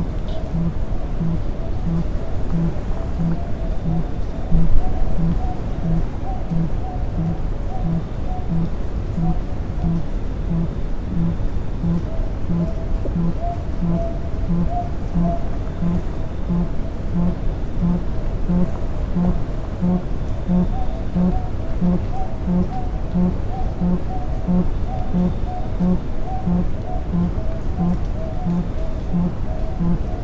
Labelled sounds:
Japanese Scops Owl (Otus semitorques)
- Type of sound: call